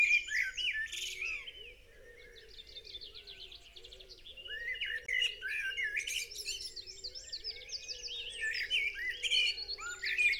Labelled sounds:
Common Blackbird (Turdus merula)
- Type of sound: song
- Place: Ryedale District (near Helperthorpe), North Yorkshire, England, United Kingdom
- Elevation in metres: 80
- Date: 2013-06-20 04:21